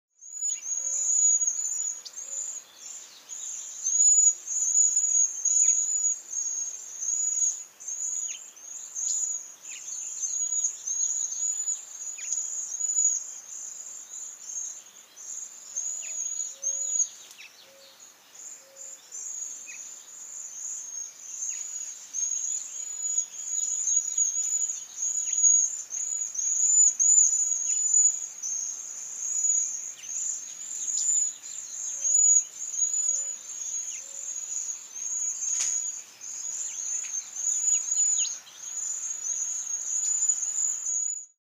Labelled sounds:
Cedar Waxwing (Bombycilla cedrorum)
- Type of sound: call
- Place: Hilltop Park, Chula Vista, San Diego County, California, United States
- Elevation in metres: 40
- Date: 2013-04-04 07:12
- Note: flock in small city park